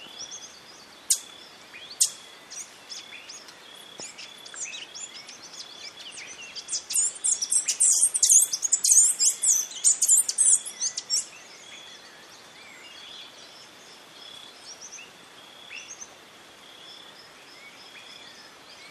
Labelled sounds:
Swallow Tanager (Tersina viridis)
- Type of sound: song